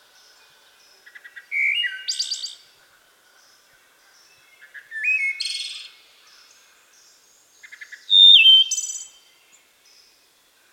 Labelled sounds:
Wood Thrush (Hylocichla mustelina)
- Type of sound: song